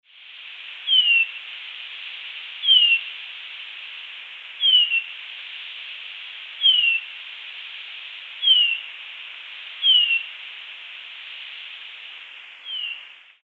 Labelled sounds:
Blue-naped Chlorophonia (Chlorophonia cyanea)
- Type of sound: song
- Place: Reserva Itaipu, Alto Parana, Paraguay
- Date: 2000-05-14